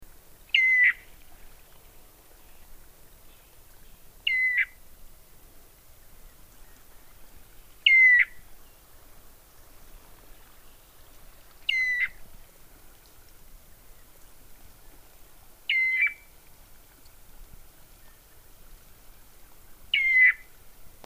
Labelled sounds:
Tawny Antpitta (Grallaria quitensis)
- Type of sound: call
- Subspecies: alticola
- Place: Parque Nacional Natural Chingaza, Cundinamarca, Colombia
- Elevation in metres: 3400
- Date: 2011-06-06 11:10